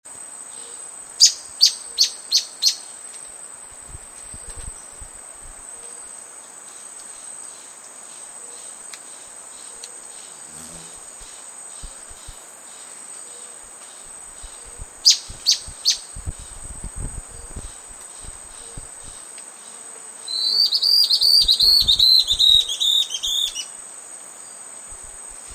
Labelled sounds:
Spotted Antbird (Hylophylax naevioides)
- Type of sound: call, song
- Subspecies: naevioides
- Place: Pipeline Road, Panama
- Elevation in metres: 70
- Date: 2015-10-01 10:30
- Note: no change to recording